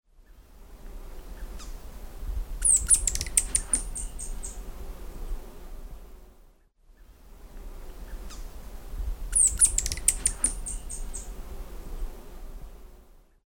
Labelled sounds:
Buff-winged Starfrontlet (Coeligena lutetiae)
- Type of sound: call
- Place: Esmeraldas: Cayapachupa, Cordillera de Toisán, Cotacachi-Cayapas Ecological Reserve, Ecuador
- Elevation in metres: 3200